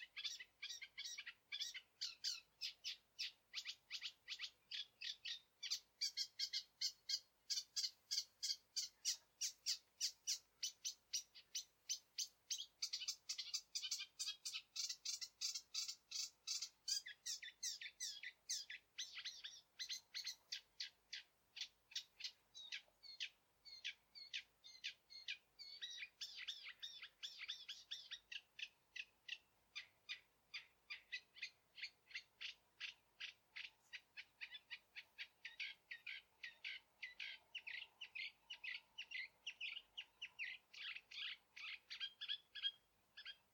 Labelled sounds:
Eurasian Reed Warbler (Acrocephalus scirpaceus)
- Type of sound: song